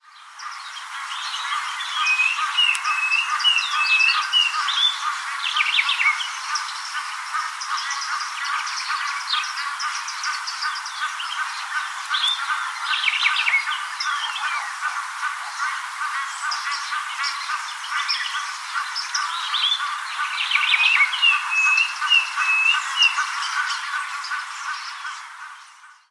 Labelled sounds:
Klaas's Cuckoo (Chrysococcyx klaas)
- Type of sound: song
- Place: Port Alfred, Eastern Cape, South Africa
- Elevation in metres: 0
- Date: 2016-08-31 08:49